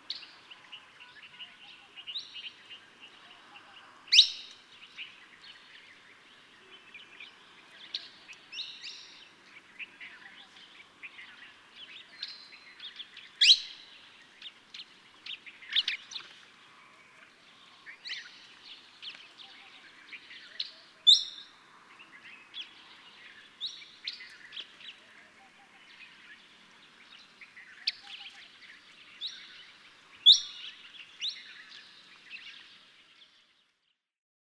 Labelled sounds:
Plum-headed Parakeet (Psittacula cyanocephala)
- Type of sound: call